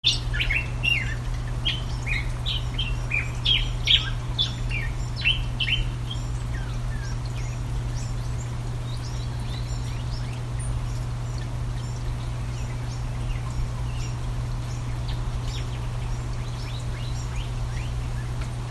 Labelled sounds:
Black-headed Grosbeak (Pheucticus melanocephalus)
- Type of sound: song
- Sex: male
- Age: adult
- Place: Wedgwood, Seattle, King County, Washington, United States
- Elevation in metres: 100
- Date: 2020-05-17 07:43
- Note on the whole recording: Recorded with Voice Record Pro on iPhone7, normalized to -3dB and converted to mp3. Beginning and end trimmed to remove noises by the recordist but otherwise no modifications. This bird looked like a mature male but I wonder if this is plastic song from a male born in 2019